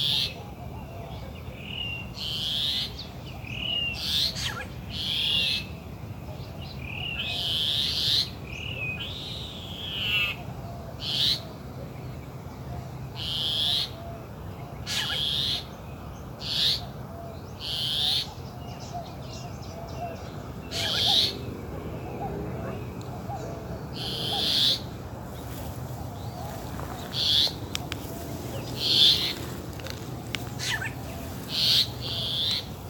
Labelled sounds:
Shining Flycatcher (Myiagra alecto)